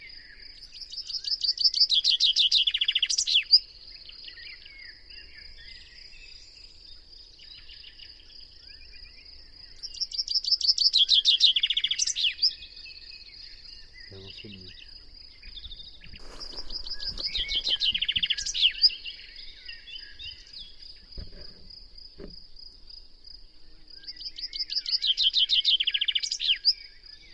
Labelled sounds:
Common Chaffinch (Fringilla coelebs)
- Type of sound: human voice, song
- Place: Prieuré de Marcevol, Arboussols, Pyrénées-Orientales, Occitanie, France
- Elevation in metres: 550
- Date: 2017-05-25 09:00